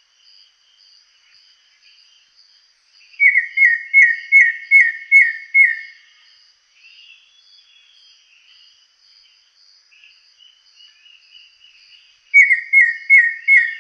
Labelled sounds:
Goeldi's Antbird (Percnostola goeldii)
- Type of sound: song